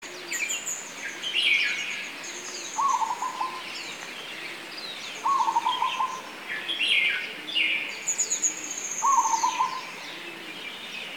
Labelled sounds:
Zebra Dove (Geopelia striata)
- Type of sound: call, song
- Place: Curepipe, Plaines Wilhems, Mauritius
- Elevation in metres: 600
- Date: 2014-11-18 08:30